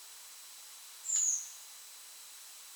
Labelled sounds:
Redwing (Turdus iliacus)
- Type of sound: nocturnal flight call
- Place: Hov, Uppsala, Uppsala län, Sweden
- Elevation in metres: 30
- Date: 2021-09-28 02:45